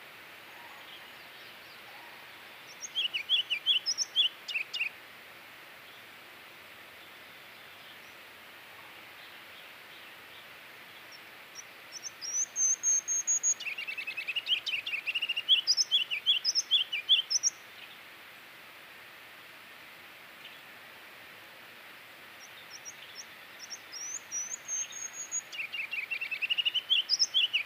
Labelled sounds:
Ruby-crowned Kinglet (Corthylio calendula)
- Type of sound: song